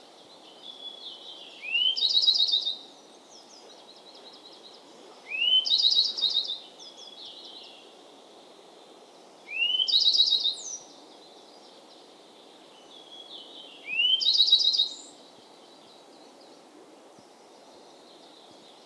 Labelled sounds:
Yellow-browed Bunting (Emberiza chrysophrys)
- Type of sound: song
- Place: Mirnoye, Turukhansky District, Krasnoyarsk Krai, Russian Federation
- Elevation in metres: 20
- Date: 2017-06-10 08:00